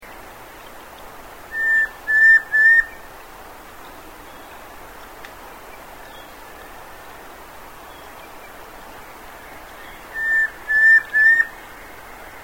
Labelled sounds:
Rufous-faced Antpitta (Grallaria erythrotis)
- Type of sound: song
- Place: Aguirre - Incachaca; third camp, Cochabamba, Bolivia
- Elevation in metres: 2900
- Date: 1994-11-24 7:00